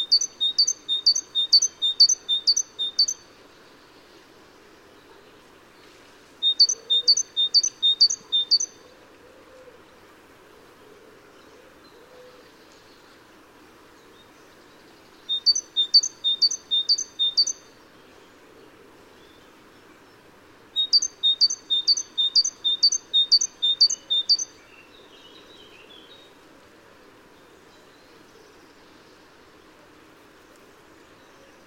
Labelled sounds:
Great Tit (Parus major)
- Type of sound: song